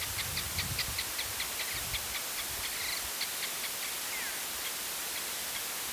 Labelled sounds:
Mountain Quail (Oreortyx pictus)
- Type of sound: call
- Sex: male
- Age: adult
- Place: Owen's Gorge, Mono County, California, United States
- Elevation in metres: 2000
- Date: 2022-07-18 09:00
- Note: Audio Technica ATR 6550 mic Tascam DR-05 Audacity